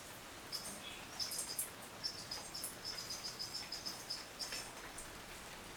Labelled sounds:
Violet-capped Woodnymph (Thalurania glaucopis)
- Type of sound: song
- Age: adult
- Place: São Sebastião, Praia da Juréia São Paulo-SP Brasil, Brazil
- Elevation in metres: 10
- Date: 2022-09-28 6:59
- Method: in the hand